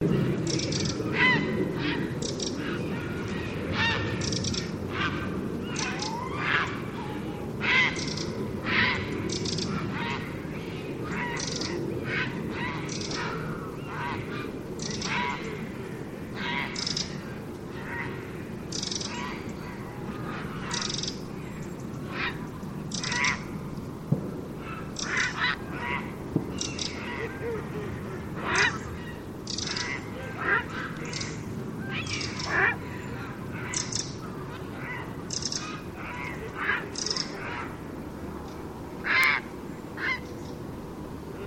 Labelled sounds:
Grey Heron (Ardea cinerea)
- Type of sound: call
- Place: Birieux, La Dombes, Ain, France
- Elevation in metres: 280
- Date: 2018-09-29 07:00